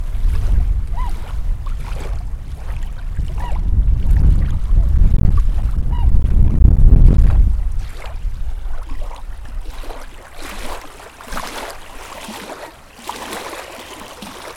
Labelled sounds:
Tundra Swan (Cygnus columbianus)
- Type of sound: flight call
- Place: Pemberton Township, Burlington County, New Jersey, United States
- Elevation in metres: 30
- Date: 2021-12-03 10:00
- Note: Whoop, group of eight flyover